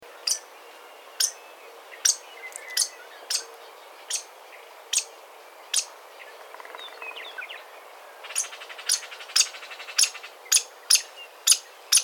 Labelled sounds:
Lewis's Woodpecker (Melanerpes lewis)
- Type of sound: call
- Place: Mancos, Montezuma Co., Colorado, United States
- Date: 2007-05-27 10:15
- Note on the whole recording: male alarm call